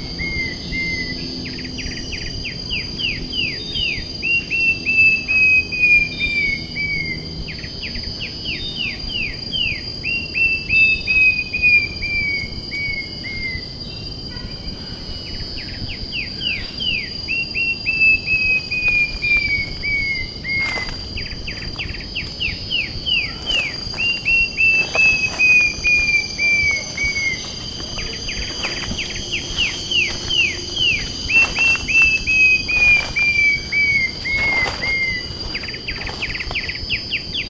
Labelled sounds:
Short-tailed Babbler (Pellorneum malaccense)
- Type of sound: song